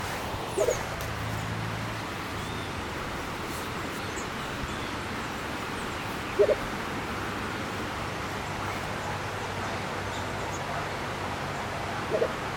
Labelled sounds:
Andean Motmot (Momotus aequatorialis)
- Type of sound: song
- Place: Envigado, Envigado, Antioquia, Colombia
- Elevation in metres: 1600
- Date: 2017-12-17 07:30